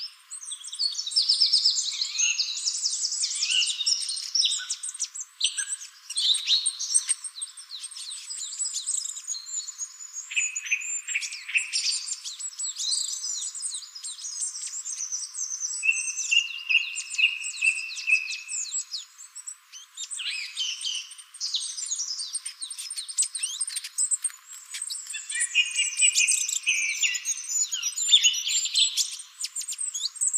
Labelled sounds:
Song Thrush (Turdus philomelos)